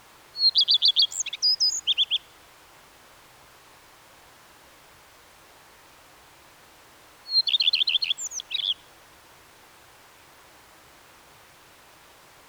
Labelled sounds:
Common Redstart (Phoenicurus phoenicurus)
- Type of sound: song